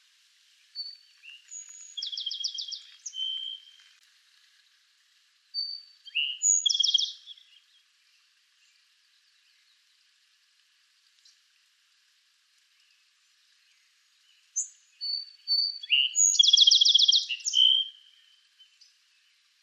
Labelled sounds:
Song Sparrow (Melospiza melodia)
- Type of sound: song